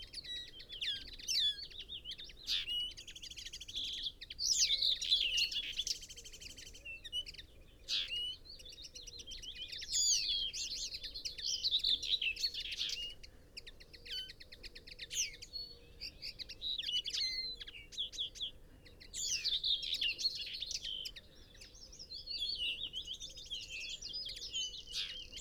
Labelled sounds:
Common Linnet (Linaria cannabina)
- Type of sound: song